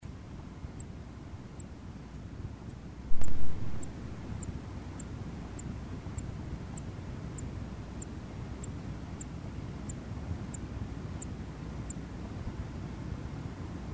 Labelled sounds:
Colorful Puffleg (Eriocnemis mirabilis)
- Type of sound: call
- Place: PNN Munchique, Cerro el Observatorio, Colombia
- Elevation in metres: 2500
- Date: 2007-04-04 08:00